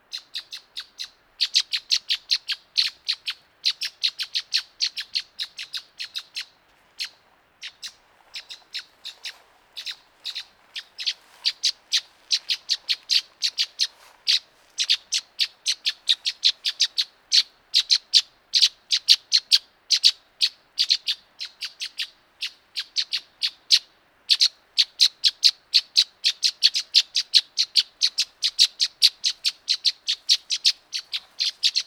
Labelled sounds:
Rufous Wren (Cinnycerthia unirufa)
- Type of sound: call